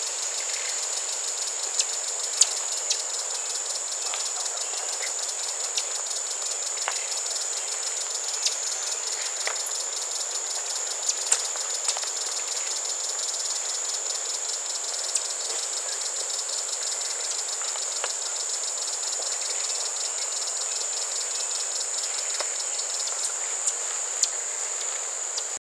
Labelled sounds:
Yellow-bellied Tanager (Ixothraupis xanthogastra)
- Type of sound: call